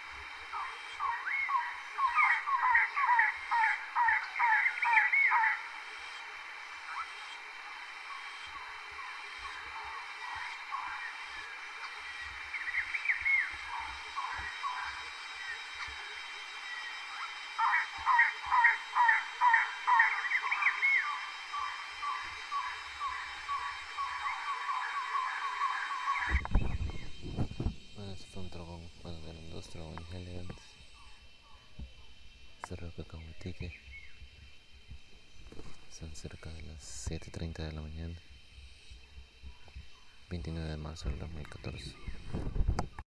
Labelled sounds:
Elegant Trogon (Trogon elegans)
- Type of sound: song